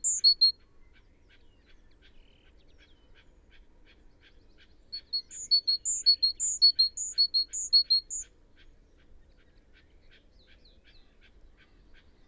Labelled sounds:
Great Tit (Parus major)
- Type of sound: song